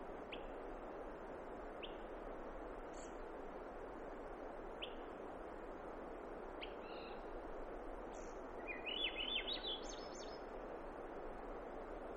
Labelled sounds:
Swainson's Thrush (Catharus ustulatus)
- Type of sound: song